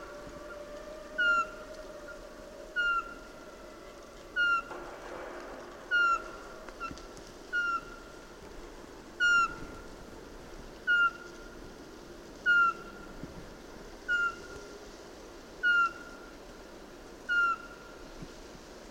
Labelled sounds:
Eurasian Pygmy Owl (Glaucidium passerinum)
- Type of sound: song
- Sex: male
- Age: adult
- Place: Norra Ljungsjömåla, Blekinge län, Sweden
- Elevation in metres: 120
- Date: 2021-03-01 17:39